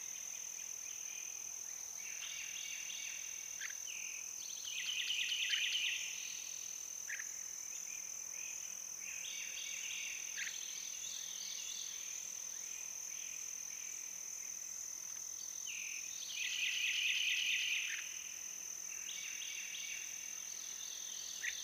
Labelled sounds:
Great Crested Flycatcher (Myiarchus crinitus)
- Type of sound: dawn song